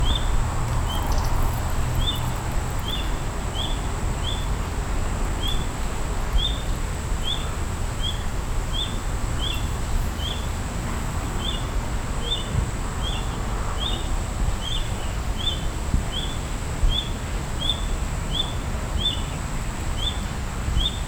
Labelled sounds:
Red-breasted Flycatcher (Ficedula parva)
- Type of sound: call
- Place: 宜蘭縣政中心, Taiwan
- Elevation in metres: 10
- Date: 2024-01-13 14:53